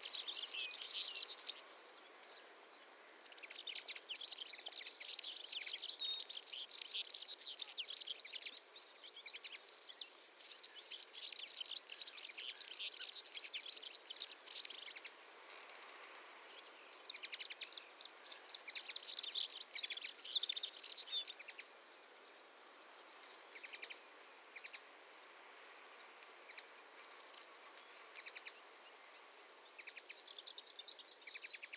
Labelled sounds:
European Serin (Serinus serinus)
- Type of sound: song